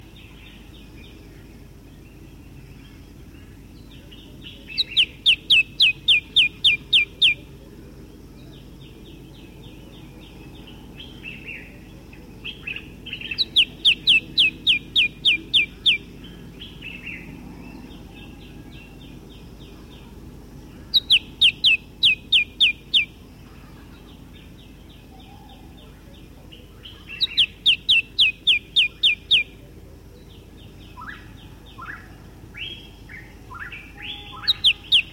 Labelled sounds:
Splendid Sunbird (Cinnyris coccinigastrus)
- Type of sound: song
- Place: Little Legon, Lower Hill, University of Ghana, Legon, Ghana
- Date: 1975-06-23 05:30